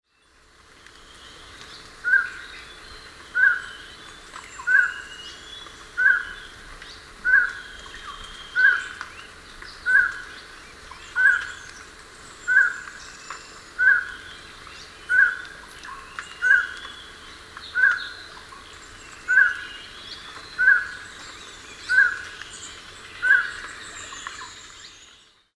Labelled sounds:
Highland Tinamou (Nothocercus bonapartei)
- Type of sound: song
- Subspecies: plumbeiceps
- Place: Napo: 'Cabañas San Isidro', 1-2 km SW Cosanga, Ecuador
- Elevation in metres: 2050